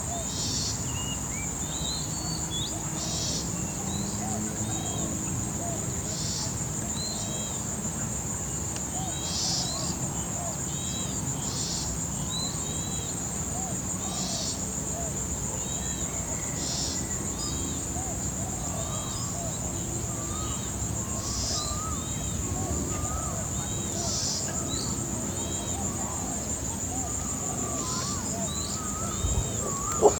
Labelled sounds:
Yellow-bellied Prinia (Prinia flaviventris)
- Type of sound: call